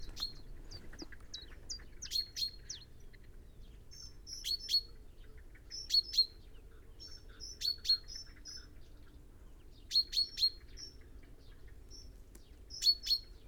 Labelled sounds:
Common Chiffchaff (Phylloscopus collybita)
- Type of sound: song
- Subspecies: collybita
- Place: Ryedale District, (near West Lutton), North Yorkshire, England, United Kingdom
- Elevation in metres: 90
- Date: 2020-10-11 07:26